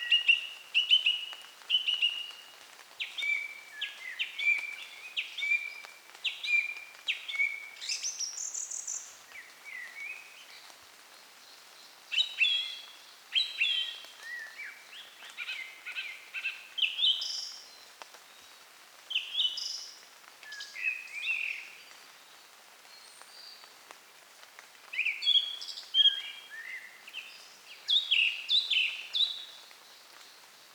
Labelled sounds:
Song Thrush (Turdus philomelos)
- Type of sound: song